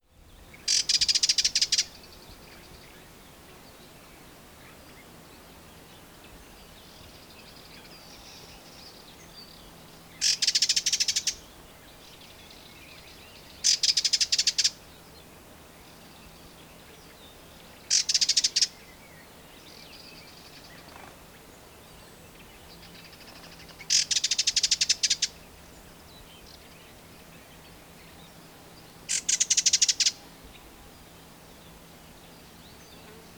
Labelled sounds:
Sardinian Warbler (Curruca melanocephala)
- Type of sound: call
- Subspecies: melanocephala
- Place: Tinja, Gouvernorat de Bizerte, Tunisia
- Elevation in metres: 50
- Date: 2016-02-03 13:00